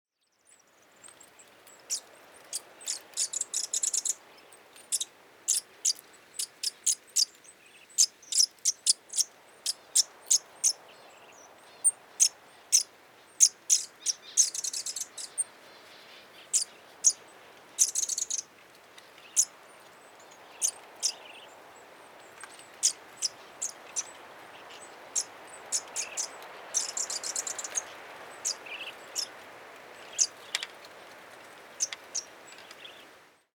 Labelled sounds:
Purple-backed Fairywren (Malurus assimilis)
- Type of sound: call
- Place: Sturt NP, Olive Downs area, New South Wales, Australia
- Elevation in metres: 190
- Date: 2020-08-26 09:00